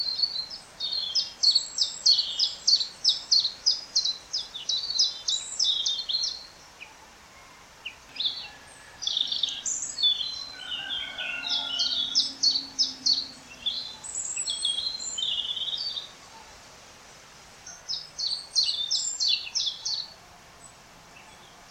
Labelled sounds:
Common Chiffchaff (Phylloscopus collybita)
- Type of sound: song
- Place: Parque do Bom Jesus (near Braga), Braga, Braga, Portugal
- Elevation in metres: 400
- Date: 2024-05-08 08:47